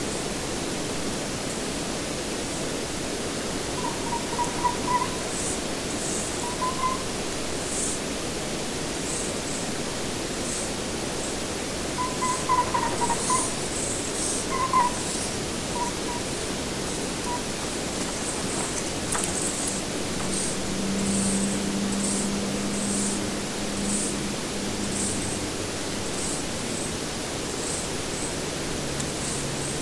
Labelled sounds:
Northern Saw-whet Owl (Aegolius acadicus)